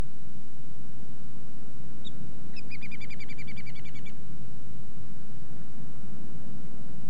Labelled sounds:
Little Grebe (Tachybaptus ruficollis)
- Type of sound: nocturnal flight call
- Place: Carne, Wexford, County Wexford, Ireland
- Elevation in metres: 0
- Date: 2022-07-28 02:30